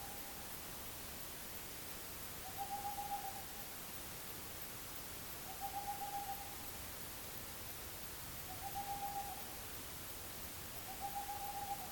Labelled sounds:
Boreal Owl (Aegolius funereus)